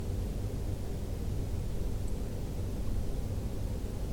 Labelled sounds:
Song Thrush (Turdus philomelos)
- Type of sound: nocturnal flight call
- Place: Ferrol (cerca de Narón), A Coruña, Galicia, Spain
- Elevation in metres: 10
- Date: 2021-09-28 05:00